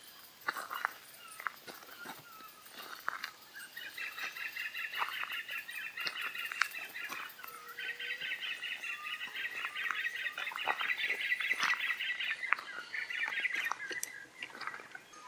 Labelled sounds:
White-fronted Nunbird (Monasa morphoeus)
- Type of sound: song
- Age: adult
- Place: Condomínio Tucunaré, Sinop-Mato Grosso, Brazil
- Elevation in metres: 320
- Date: 2022-09-17 16:50
- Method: in the hand